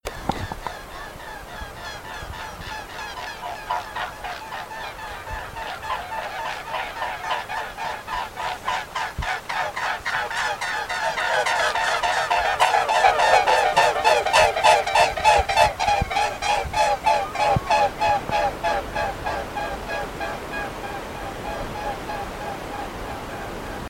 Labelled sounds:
Mute Swan (Cygnus olor)
- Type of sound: Wingbeat, flight call
- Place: Gedser, Kroghage, Denmark
- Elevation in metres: 3
- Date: 2017-11-04 09:38
- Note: Call/wing beat sound from birds (flock) on migration. Filtering option 'high pass' used in Audacity. In addition, a volume increase applied